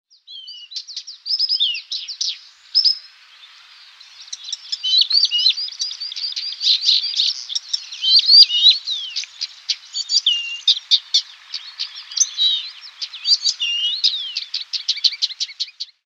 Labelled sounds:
Blyth's Reed Warbler (Acrocephalus dumetorum)
- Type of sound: song
- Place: Astana, Kazakhstan
- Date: 2000-05-29